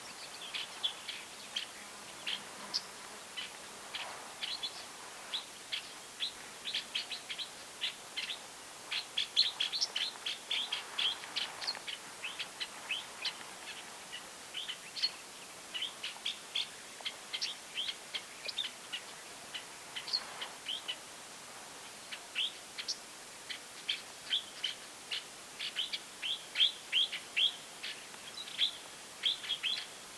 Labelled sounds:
Eastern Rock Nuthatch (Sitta tephronota)
- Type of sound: alarm call